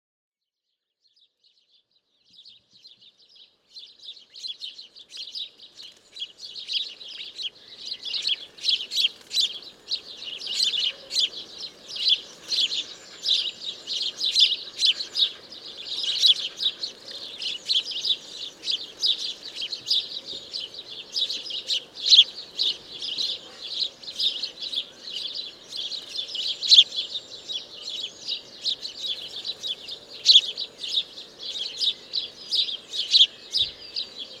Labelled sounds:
House Sparrow (Passer domesticus)
- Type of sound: call
- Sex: female, male
- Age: adult, juvenile
- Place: Great Britain (near Saint Mellons), Cardiff, Wales, United Kingdom
- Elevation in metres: 10
- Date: 2023-06-17 14:35
- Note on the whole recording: Recording of a nice healthy house sparrow colony